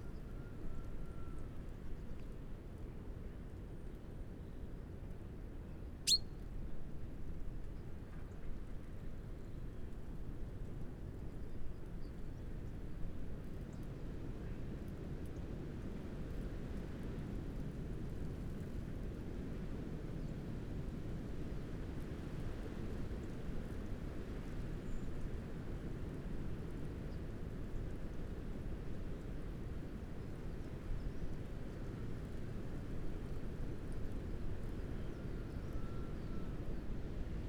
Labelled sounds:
Common Chaffinch (Fringilla coelebs)